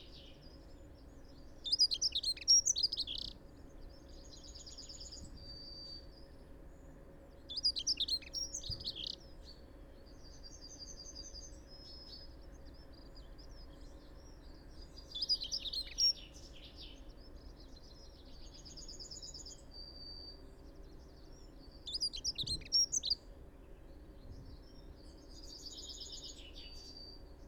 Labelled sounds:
Dunnock (Prunella modularis)
- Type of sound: song